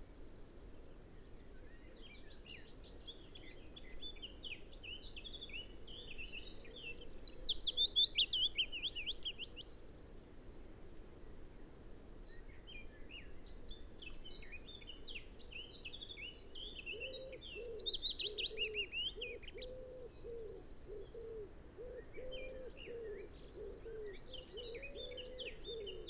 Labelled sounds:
Willow Warbler (Phylloscopus trochilus)
- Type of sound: song